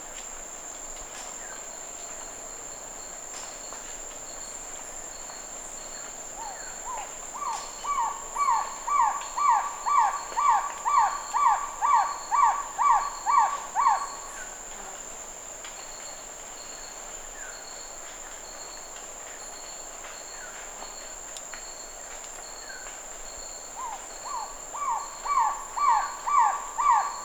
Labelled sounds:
Choco Trogon (Trogon comptus)
- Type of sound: song